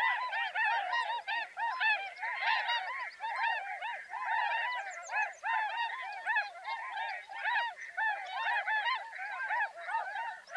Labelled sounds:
Tundra Swan (Cygnus columbianus)
- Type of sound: call